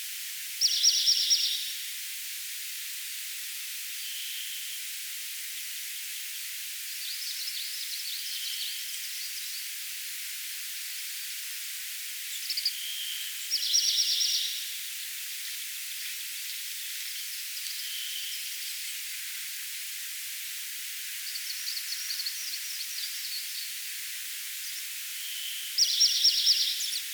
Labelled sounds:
Dusky Warbler (Phylloscopus fuscatus)
- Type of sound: song
- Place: Baikal Ringing Station, Tankhoy, Irkutsk, Russian Federation
- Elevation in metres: 440
- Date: 2018-06-09 08:05